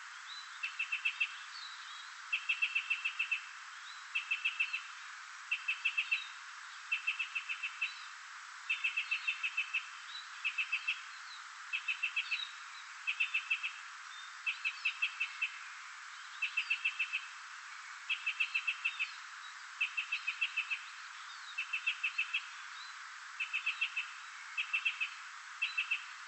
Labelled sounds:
Red Crossbill (Loxia curvirostra)
- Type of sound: call